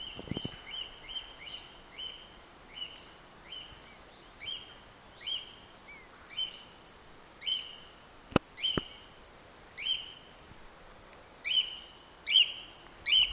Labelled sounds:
Cockatiel (Nymphicus hollandicus)
- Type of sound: call, flight call
- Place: Gmina Męcinka, Powiat jaworski, Dolnośląskie, Poland
- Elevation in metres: 190
- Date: 2020-09-11 11:30
- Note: Habitat: forest on the edge of big water reservoir